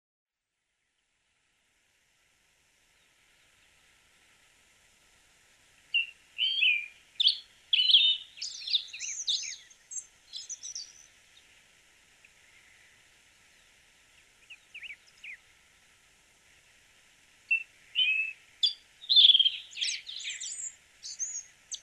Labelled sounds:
Andean Slaty Thrush (Turdus nigriceps)
- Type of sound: song
- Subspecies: nigriceps
- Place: Serrania de Acambuco (camino al pozo Tuyunti), Tartagal, Salta, Argentina